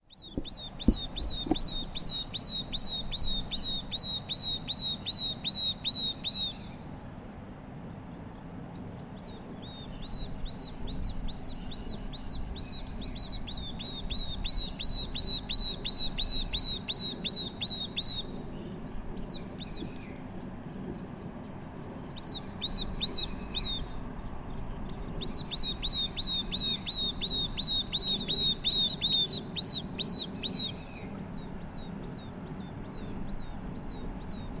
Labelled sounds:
Arabian Babbler (Argya squamiceps)
- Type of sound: call, flight call
- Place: Al Wathba Wetland Reserve, United Arab Emirates
- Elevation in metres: 20
- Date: 2018-06-02 19:00
- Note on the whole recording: Two birds calling well after sunset on the fence at very close range; one other much more distant (not seen and barely audible on recording) and then first two flying to join the latter. All calls given from fence, bar those from 0:53 when the birds took flight. The species is actually very, very infrequent at this site